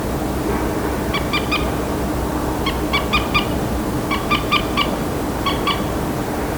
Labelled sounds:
Common Moorhen (Gallinula chloropus)
- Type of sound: nocturnal flight call
- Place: Massena (near Villeneuve-d'Ascq), Nord, Hauts-de-France, France
- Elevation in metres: 30
- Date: 2022-02-23 01:03